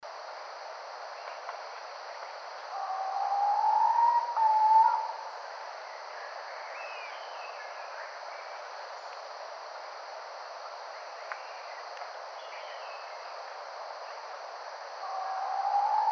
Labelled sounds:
Philippine Pitta (Erythropitta erythrogaster)
- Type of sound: song
- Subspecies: erythrogaster
- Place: Nug-As Forest, Alcoy, Cebu, Central Visayas, Philippines
- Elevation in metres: 750
- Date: 2020-03-03 08:18